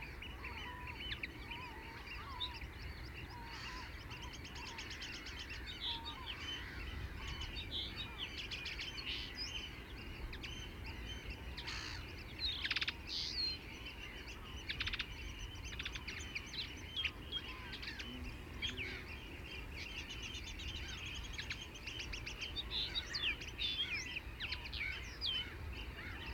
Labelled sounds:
Common Linnet (Linaria cannabina)